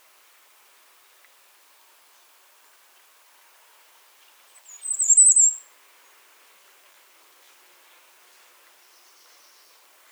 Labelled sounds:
Bay-breasted Warbler (Setophaga castanea)
- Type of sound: song